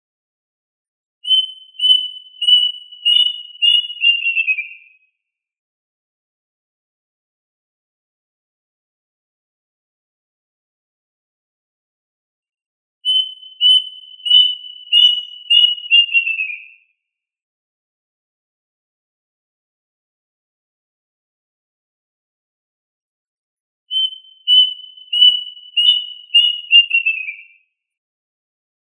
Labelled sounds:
Plaintive Cuckoo (Cacomantis merulinus)
- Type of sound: song
- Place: Hong Kong, Tai Po District, New Territories, China
- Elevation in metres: 50
- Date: 2017-03-16 18:30
- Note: The background noise of the song has been filtered by Adobe Audition